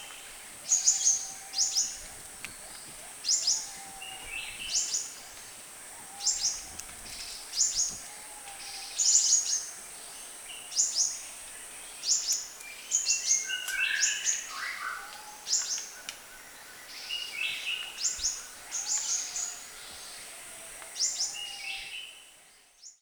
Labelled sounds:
Crimson Sunbird (Aethopyga siparaja)
- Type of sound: song